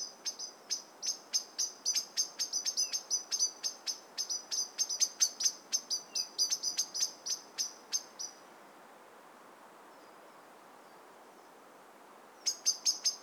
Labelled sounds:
Common Blackbird (Turdus merula)